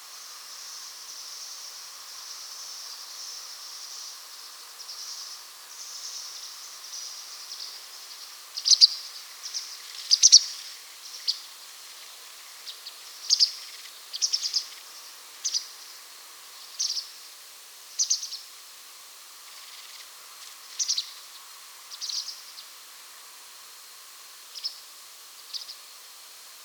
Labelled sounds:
White Wagtail (Motacilla alba)
- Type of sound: nocturnal flight call
- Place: Premià de Mar, Spain
- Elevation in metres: 0
- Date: 2020-10-10 04:00